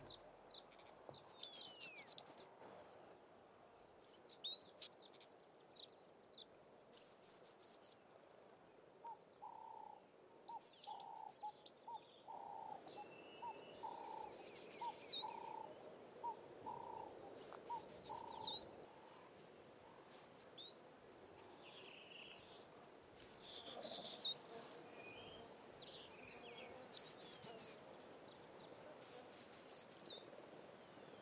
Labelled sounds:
Fairy Flycatcher (Stenostira scita)
- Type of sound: song
- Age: adult
- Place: Aberdeen Plain (near Noagashoogte), Western District, Eastern Cape, South Africa
- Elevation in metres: 440
- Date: 2022-01-02 07:00
- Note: Fairy Flycatcher singing whilst foraging in an Acacia tree for insects in the early morning in mid summer